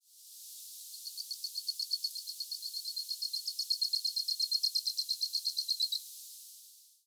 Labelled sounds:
Plain-mantled Tit-Spinetail (Leptasthenura aegithaloides)
- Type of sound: song
- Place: Minas de Paramillos, Villavicencio, Mendoza, Argentina
- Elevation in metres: 2800
- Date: 2018-10-15 07:00